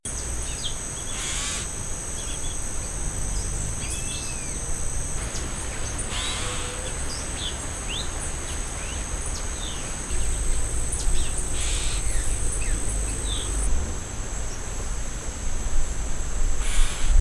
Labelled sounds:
Orange-crowned Oriole (Icterus auricapillus)
- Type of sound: call
- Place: Sansón Abajo, Darién, Panama
- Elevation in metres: 40
- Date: 2018-01-30 17:24
- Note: Four rough, airy calls edited from about 1 minute of recording